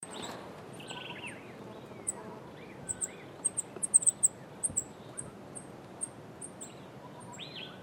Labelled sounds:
Forest Canary (Crithagra scotops)
- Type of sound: call
- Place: San Souci, Alexandria, Eastern Cape, South Africa
- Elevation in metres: 240
- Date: 2017-07-15 10:30
- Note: An unusual soft high-pitched call of a Forest Canary. Recorded early on a winter's morning in thick bush on the roadside